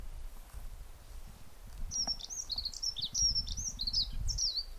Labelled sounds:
Dunnock (Prunella modularis)
- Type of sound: song
- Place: Cogne, Aosta Valley, Aosta, Italy
- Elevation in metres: 2000
- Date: 2012-04-10 06:30